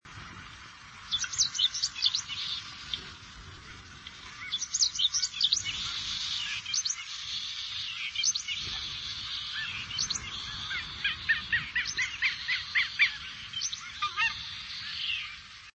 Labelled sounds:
Correndera Pipit (Anthus correndera)
- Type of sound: song
- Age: adult
- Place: Parque nacional Campos del Tuyú, General Lavalle Partido, Buenos Aires Province, Argentina
- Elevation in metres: 0
- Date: 1998-10-23 08:30
- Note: Flight song of a pipit. Found in native grassland